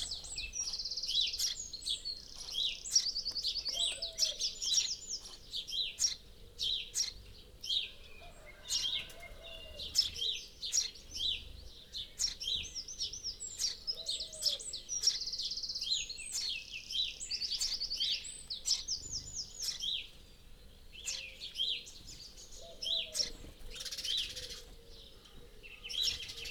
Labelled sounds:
Eurasian Tree Sparrow (Passer montanus)
- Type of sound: call